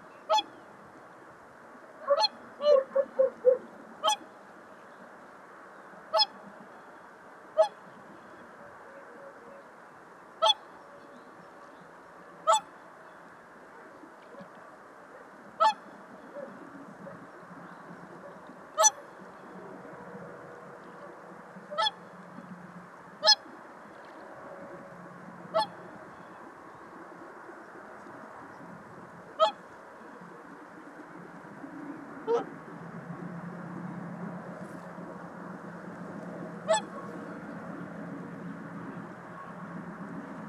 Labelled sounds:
Whooper Swan (Cygnus cygnus)
- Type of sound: alarm call